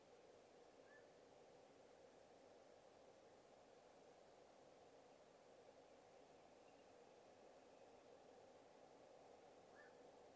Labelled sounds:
Black-crowned Night Heron (Nycticorax nycticorax)
- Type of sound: flight call, nocturnal flight call
- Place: Coudray, Mayenne, Pays de la Loire, France
- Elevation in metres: 70
- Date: 2000-04-27 01:30